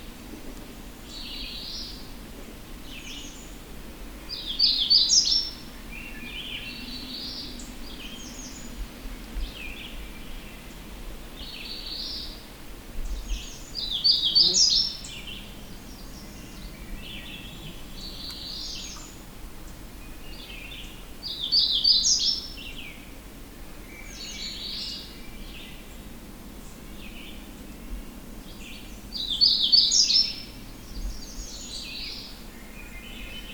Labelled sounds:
Magnolia Warbler (Setophaga magnolia)
- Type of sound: song